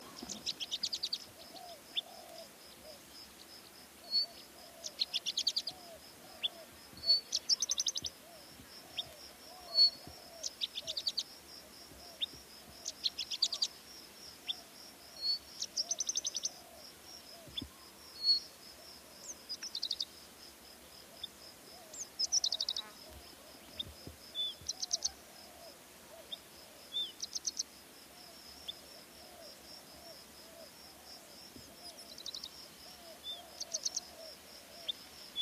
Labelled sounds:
Horsfield's Bush Lark (Mirafra javanica)
- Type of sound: imitation, song
- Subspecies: timorensis
- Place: Daudere, Lautem, East Timor
- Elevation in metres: 5
- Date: 2006-04-23 08:00
- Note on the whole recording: Singing at end of wet season; surprising mimicry ability